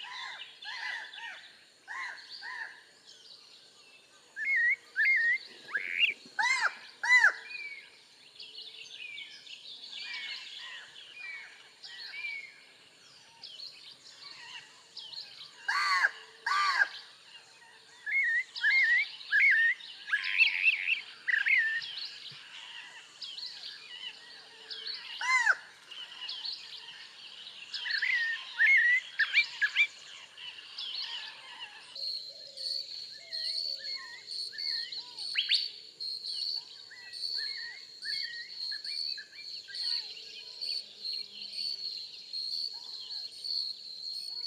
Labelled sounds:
Rufous-backed Thrush (Turdus rufopalliatus)
- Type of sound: song